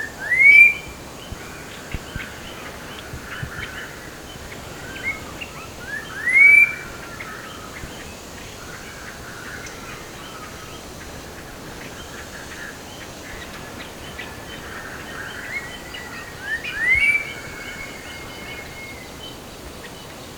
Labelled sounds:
Tanzanian Illadopsis (Illadopsis distans)